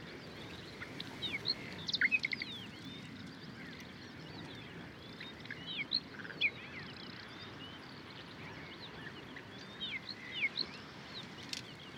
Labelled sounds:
Common Nightingale (Luscinia megarhynchos)
- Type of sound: song